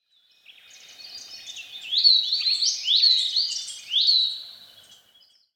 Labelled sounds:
Weebill (Smicrornis brevirostris)
- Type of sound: song
- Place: Kings Plains National Park, New South Wales, Australia
- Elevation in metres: 900
- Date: 2013-07-18 09:30